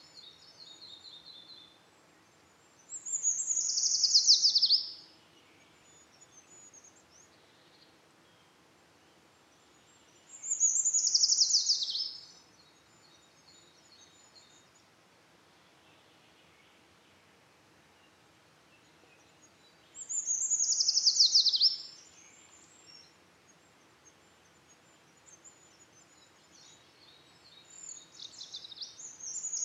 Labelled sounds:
Eurasian Treecreeper (Certhia familiaris)
- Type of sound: song